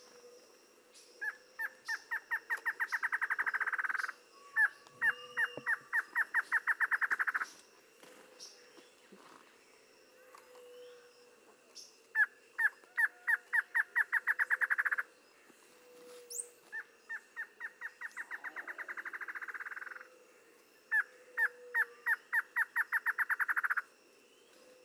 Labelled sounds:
Natterer's Slaty Antshrike (Thamnophilus stictocephalus)
- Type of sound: song
- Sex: male
- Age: adult
- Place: Guayaramerin (near Santa Rosa), Vaca Diez, Departamento del Beni, Bolivia
- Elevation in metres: 140
- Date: 2023-09-02 06:40
- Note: There were several males and calling